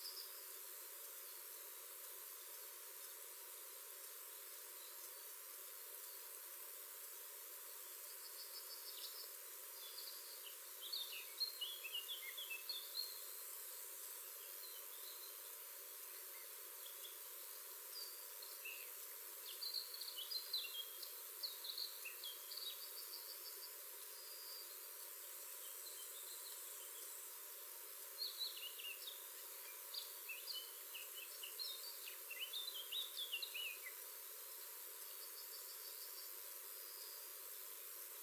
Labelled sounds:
Eurasian Blackcap (Sylvia atricapilla)
- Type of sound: song